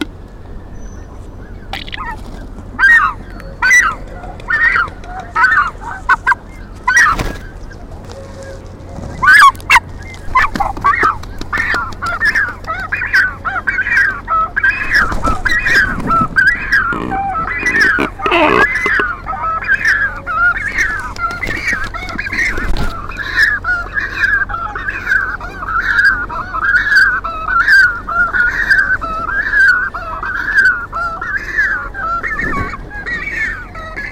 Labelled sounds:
European Shag (Gulosus aristotelis)